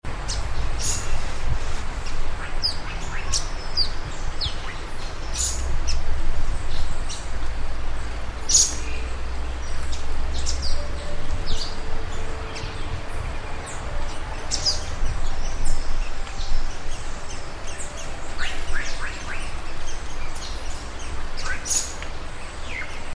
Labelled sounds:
Ochre-breasted Foliage-gleaner (Anabacerthia lichtensteini)
- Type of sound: call
- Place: Pousada Recanto dos Passaros, Ubatuba - SP, Brazil
- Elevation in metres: 10
- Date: 2010-09-18 07:20